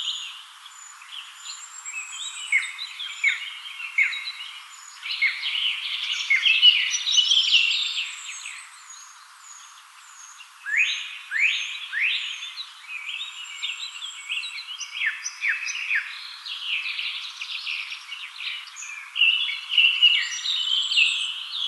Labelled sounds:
Common Firecrest (Regulus ignicapilla)
- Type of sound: call